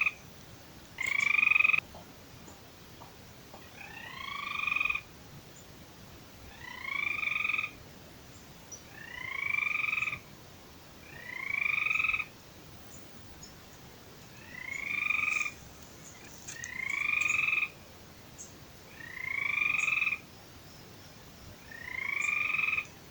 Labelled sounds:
Pale-bellied Tapaculo (Scytalopus griseicollis)
- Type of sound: call